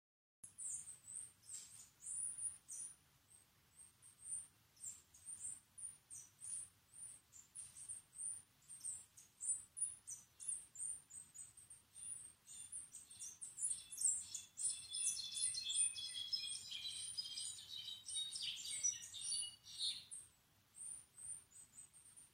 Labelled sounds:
Green-striped Brushfinch (Arremon virenticeps)
- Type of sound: duet, song
- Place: El Salto, Morelia, Michoacán, Mexico
- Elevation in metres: 2400
- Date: 2021-02-22 18:30